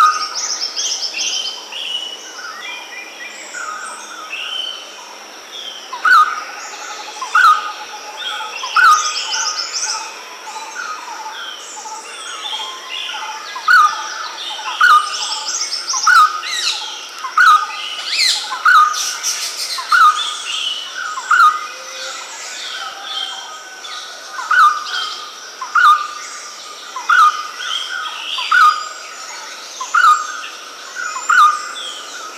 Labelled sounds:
Yellow-fronted Barbet (Psilopogon flavifrons)
- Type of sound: song